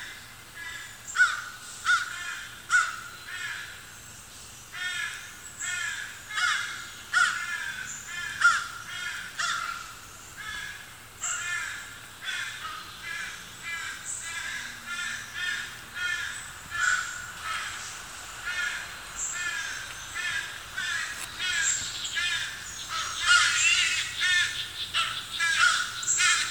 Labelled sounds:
American Crow (Corvus brachyrhynchos)
- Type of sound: call